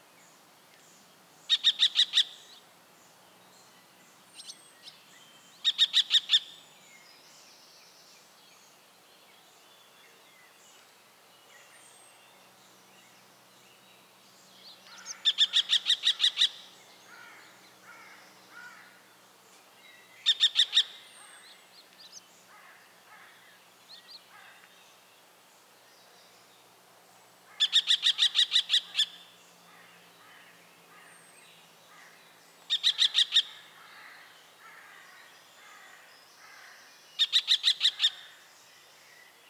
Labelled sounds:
Common Kestrel (Falco tinnunculus)
- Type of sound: alarm call